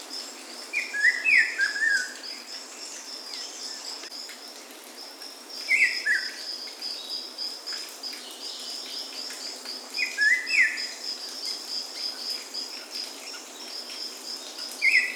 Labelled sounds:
Black-throated Grosbeak (Saltator fuliginosus)
- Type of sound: song